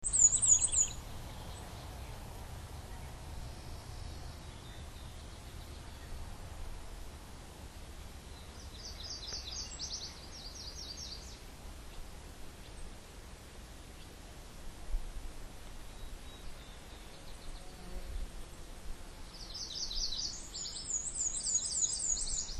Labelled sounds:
Black-and-white Warbler (Mniotilta varia)
- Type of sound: song
- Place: Carmel, Saskatchewan, Canada
- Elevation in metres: 600
- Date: 2010-05-24 15:00